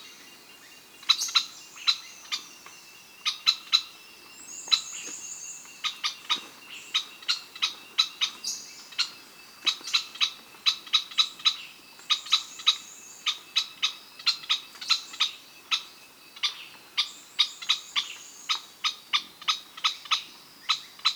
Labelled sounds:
Bahia Spinetail (Synallaxis cinerea)
- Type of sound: song